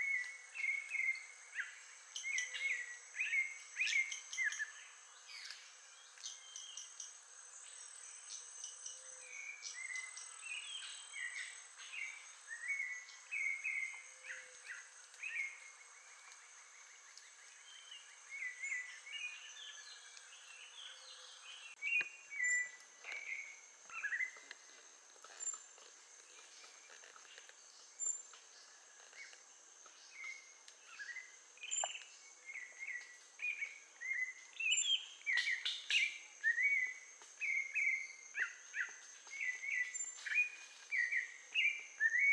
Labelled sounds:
Hauxwell's Thrush (Turdus hauxwelli)